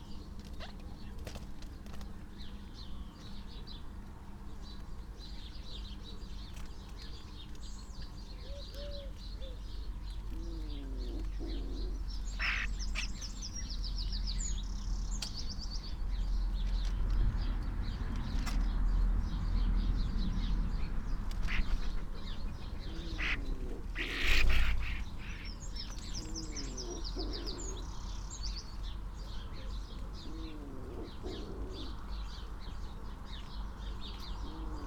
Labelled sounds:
Common Starling (Sturnus vulgaris)